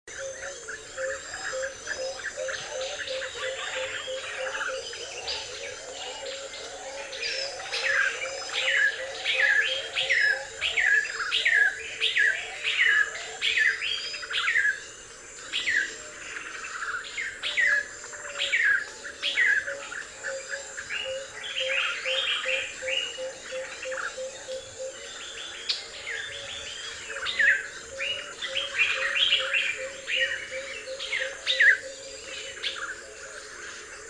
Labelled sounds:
Grey-headed Bristlebill (Bleda canicapillus)
- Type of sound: song
- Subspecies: canicapillus
- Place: feeder road to Sushen Forest, Ghana
- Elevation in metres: 135
- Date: 2016-01-15 07:30